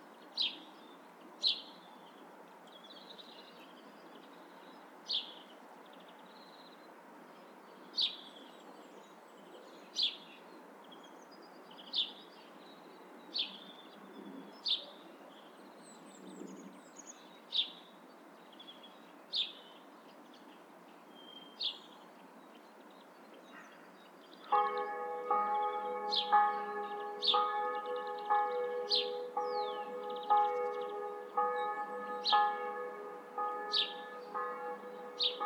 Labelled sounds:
House Sparrow (Passer domesticus)
- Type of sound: call